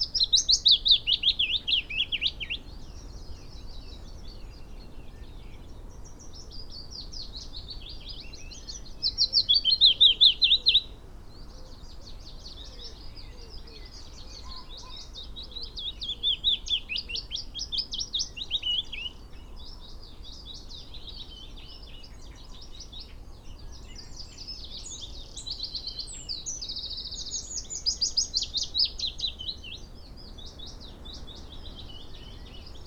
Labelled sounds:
Willow Warbler (Phylloscopus trochilus)
- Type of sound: song